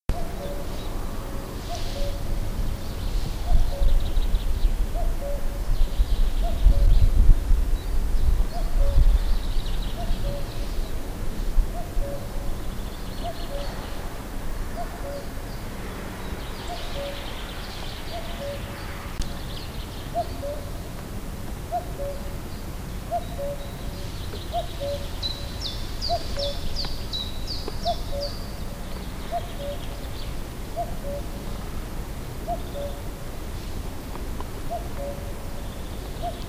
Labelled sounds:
Common Cuckoo (Cuculus canorus)
- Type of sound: song
- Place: Parentis-en-Born, Landes forest, Aquitaine, France
- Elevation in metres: 40
- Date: 2016-03-25 11:00
- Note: Song coming from patch of tall pine trees. This species can be heard since 5-6 days in our area